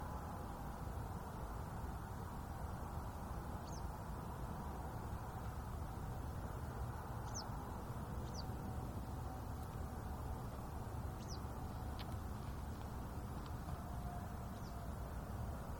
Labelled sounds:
Western Yellow Wagtail (Motacilla flava)
- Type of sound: call, flight call
- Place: Region Hannover (near Uetze), Niedersachsen, Germany
- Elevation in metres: 50
- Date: 2021-08-24 06:55